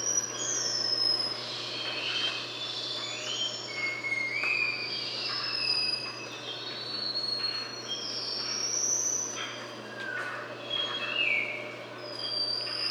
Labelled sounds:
Taiwan Whistling Thrush (Myophonus insularis)
- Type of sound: song